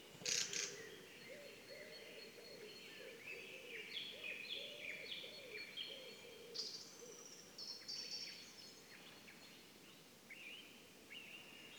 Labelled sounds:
Song Thrush (Turdus philomelos)
- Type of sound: song